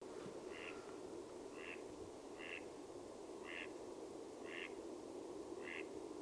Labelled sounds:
Mallard (Anas platyrhynchos)
- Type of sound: call
- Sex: male
- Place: Jullouville, Manche, Normandie, France
- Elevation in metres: 110
- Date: 2022-03-17 23:30